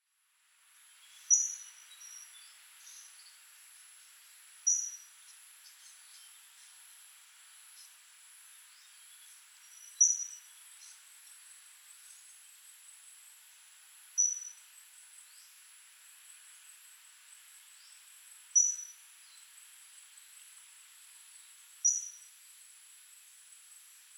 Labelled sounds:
Pale-legged Leaf Warbler (Phylloscopus tenellipes)
- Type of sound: call
- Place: Kbal Spean, Banteay Srei, Siem Reap Province, Cambodia
- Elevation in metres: 80
- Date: 2022-10-21 10:45
- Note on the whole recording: Single bird calling while feeding in bamboo stand